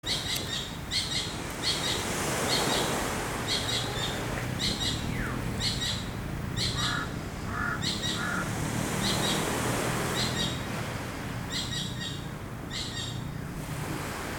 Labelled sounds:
Collared Kingfisher (Todiramphus chloris)
- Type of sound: call
- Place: Puerto Galera, Oriental Mindoro, MIMAROPA, Philippines
- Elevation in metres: 340
- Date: 2016-10-13 08:00